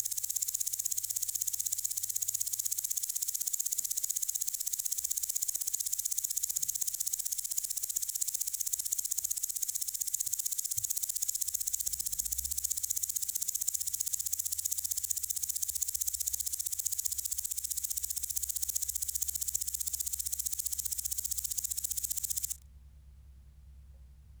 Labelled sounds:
Common Green Grasshopper (Omocestus viridulus)
- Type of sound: courtship song